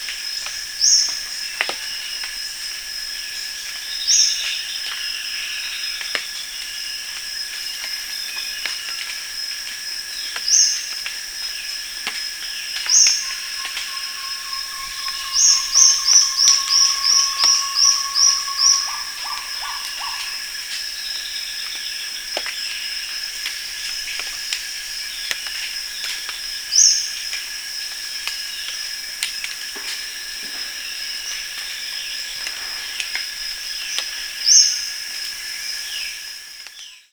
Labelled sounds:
White-fronted Tyrannulet (Phyllomyias zeledoni)
- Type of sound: song